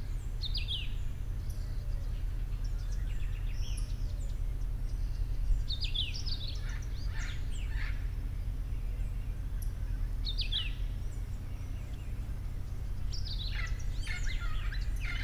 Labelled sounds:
Golden-fronted Greenlet (Pachysylvia aurantiifrons)
- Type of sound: song